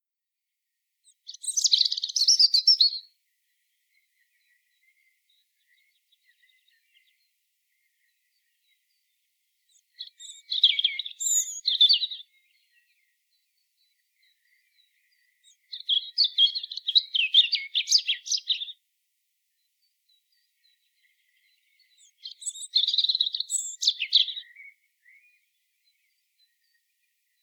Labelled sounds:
European Robin (Erithacus rubecula)
- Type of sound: song
- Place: Neubois, Bas-Rhin, Grand Est, France
- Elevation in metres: 700
- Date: 2017-04-18 19:27